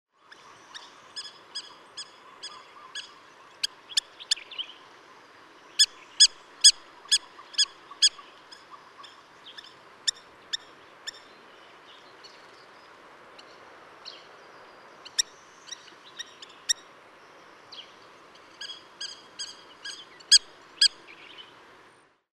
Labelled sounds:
Spur-winged Lapwing (Vanellus spinosus)
- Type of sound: call
- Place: Serrekunda, Kanifing Municipal Council, Banjul, Gambia
- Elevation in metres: 0
- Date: 2018-06-18 13:00